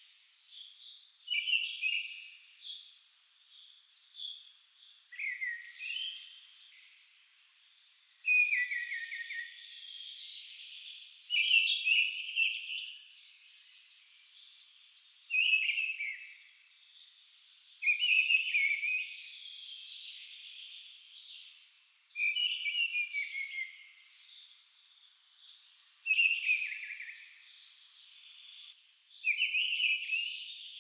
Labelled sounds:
Mistle Thrush (Turdus viscivorus)
- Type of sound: song